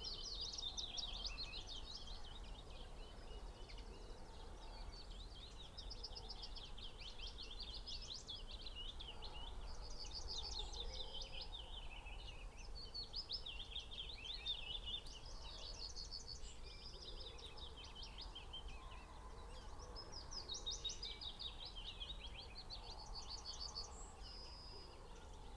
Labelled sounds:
Willow Warbler (Phylloscopus trochilus)
- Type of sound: song